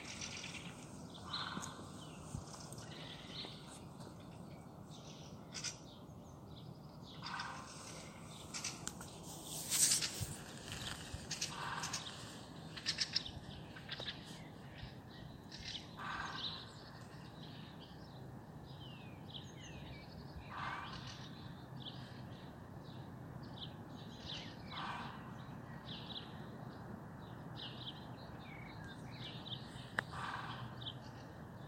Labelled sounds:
Great Spotted Woodpecker (Dendrocopos major)
- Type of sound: drumming